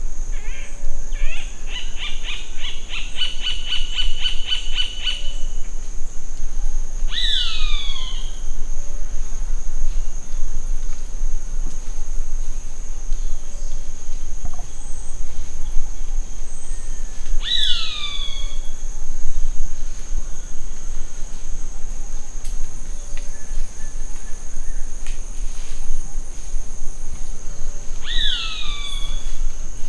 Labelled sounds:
Roadside Hawk (Rupornis magnirostris)
- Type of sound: song
- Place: Matraca trail, Inirida, Guainia, Colombia
- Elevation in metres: 100
- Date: 2018-11-12 08:26